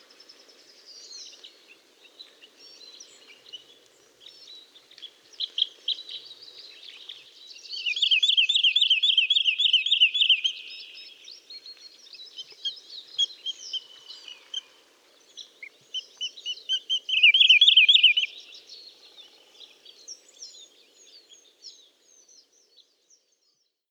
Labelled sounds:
Wood Sandpiper (Tringa glareola)